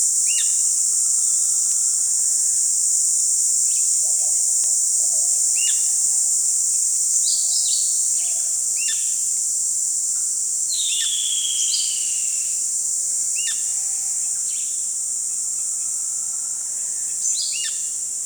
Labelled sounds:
Amazonian Royal Flycatcher (Onychorhynchus coronatus)
- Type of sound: song
- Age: adult
- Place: Lepanto District (near Jicaral), Provincia de Puntarenas, Costa Rica
- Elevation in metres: 40
- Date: 2020-04-04 09:00